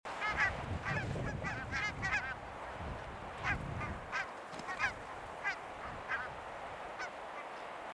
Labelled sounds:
Barnacle Goose (Branta leucopsis)
- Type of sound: call, flight call
- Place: Diùranais, Cataibh, Na Gàidhealtachd, Scotland, United Kingdom
- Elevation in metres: 30
- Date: 2020-10-09 10:30
- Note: Flock of 50 arriving to winter